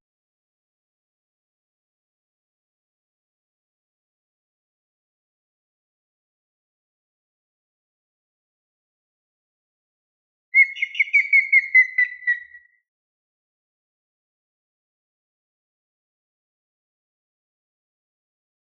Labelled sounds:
Grey-headed Woodpecker (Picus canus)
- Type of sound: song